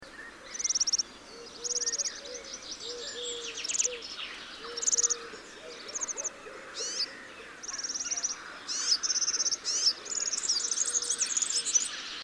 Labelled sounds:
European Serin (Serinus serinus)
- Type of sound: call, song
- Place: Żyrzyn, Poland
- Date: 2012-06-14 04:45
- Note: call in the flight, finished by song